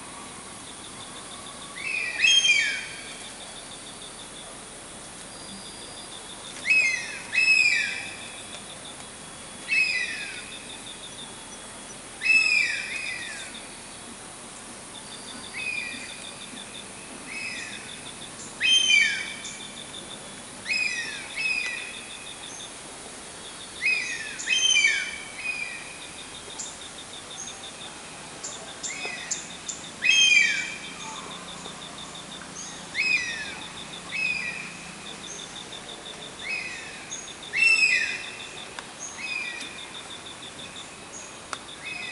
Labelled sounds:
Crested Honey Buzzard (Pernis ptilorhynchus)
- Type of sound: flight call